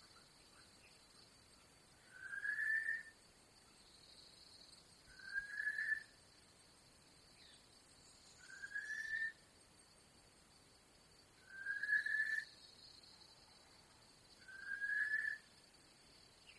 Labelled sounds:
Rufous-tailed Shama (Copsychus pyrropygus)
- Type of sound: song